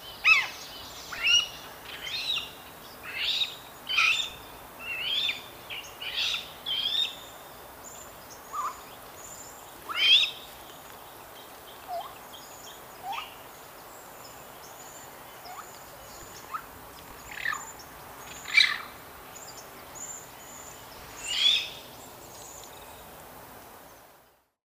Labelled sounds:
Black-throated Magpie-Jay (Calocitta colliei)
- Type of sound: call
- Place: Monument Rd and nearby trails, Tijuana River Valley, San Diego, California, United States
- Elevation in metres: 10
- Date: 2019-06-26 09:16
- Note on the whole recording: three present in a tree, perhaps Red-shouldered Hawk imitation, Black-throated Magpie-Jays have been at and bred in the area for years